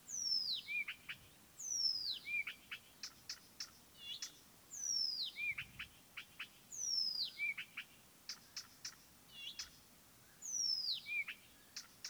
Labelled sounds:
Blyth's Reed Warbler (Acrocephalus dumetorum)
- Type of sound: song